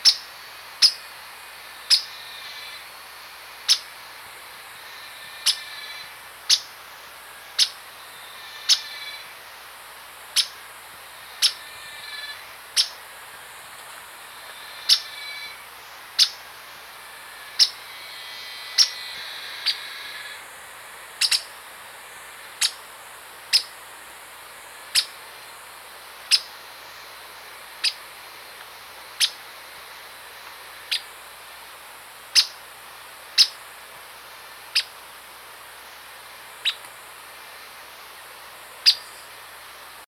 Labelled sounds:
Rufous-breasted Leaftosser (Sclerurus scansor)
- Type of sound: call